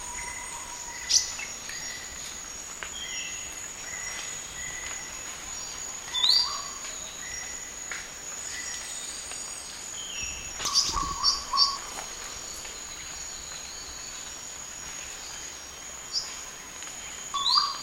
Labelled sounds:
Brown-throated Sunbird (Anthreptes malacensis)
- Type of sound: call
- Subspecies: bornensis
- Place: Rainforest Discovery Center, Forest Trail, Sepilok, Sandakan, Sabah, Malaysia
- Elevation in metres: 20
- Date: 2013-08-19 08:00